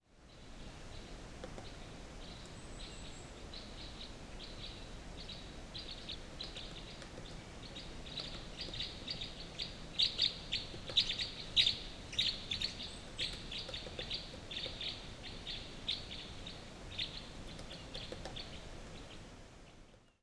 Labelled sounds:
Red Crossbill (Loxia curvirostra)
- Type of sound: flight call
- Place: Stor-Bränntjärnmyran, Vindeln Municipality, Västerbottens län, Sweden
- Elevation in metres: 220
- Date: 2021-10-13 08:00